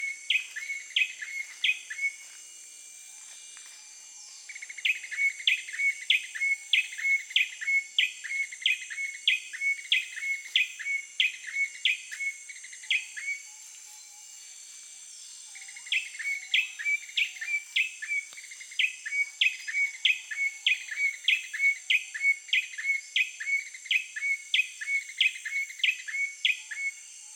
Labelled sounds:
Rufous-tailed Tailorbird (Orthotomus sericeus)
- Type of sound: song
- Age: adult
- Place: Kota Tinggi, Johor, Malaysia
- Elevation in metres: 10
- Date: 2022-09-04 7:57